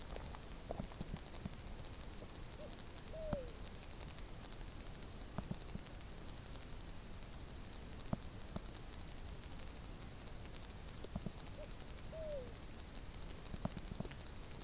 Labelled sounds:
Northern White-faced Owl (Ptilopsis leucotis)
- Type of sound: call
- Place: Mole airstrip, Larabanga, West Gonja, Northern Region, Ghana
- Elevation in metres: 180
- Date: 2022-04-05 19:30